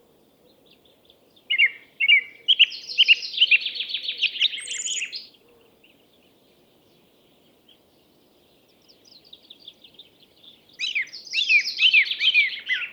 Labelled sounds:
Song Thrush (Turdus philomelos)
- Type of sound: song